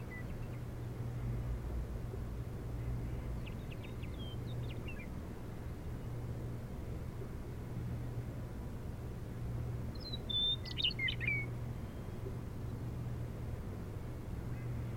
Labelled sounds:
Western Meadowlark (Sturnella neglecta)